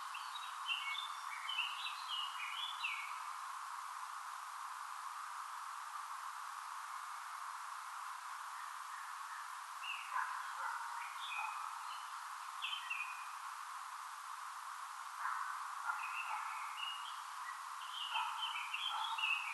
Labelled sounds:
Eurasian Blackcap (Sylvia atricapilla)
- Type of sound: song